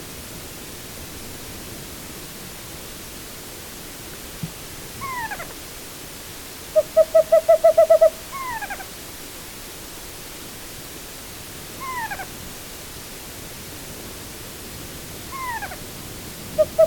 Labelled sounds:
Western Screech Owl (Megascops kennicottii)